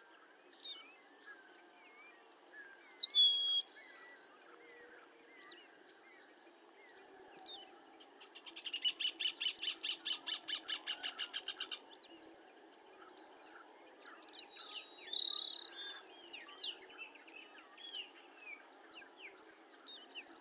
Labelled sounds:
Grassland Sparrow (Ammodramus humeralis)
- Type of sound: song